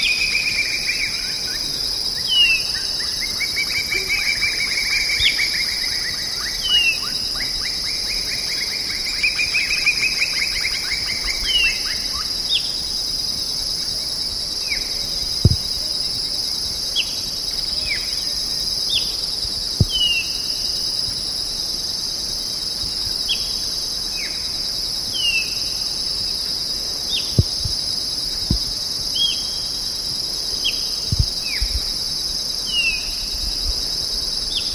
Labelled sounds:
Chopi Blackbird (Gnorimopsar chopi)
- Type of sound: song